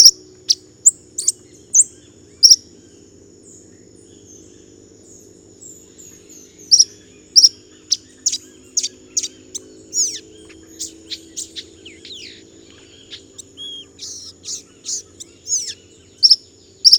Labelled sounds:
Scaly-breasted Hummingbird (Phaeochroa cuvierii)
- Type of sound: song